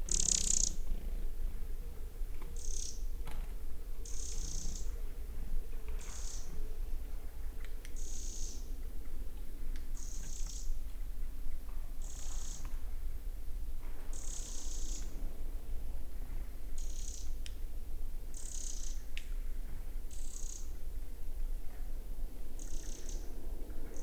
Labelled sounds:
Eurasian Wren (Troglodytes troglodytes)